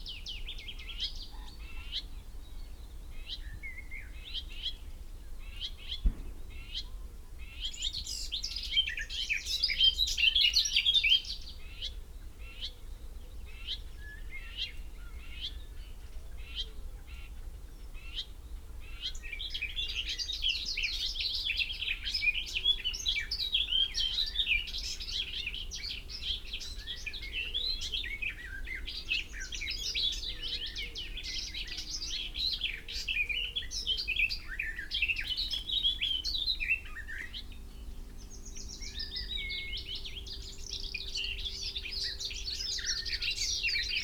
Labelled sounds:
Garden Warbler (Sylvia borin)
- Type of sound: song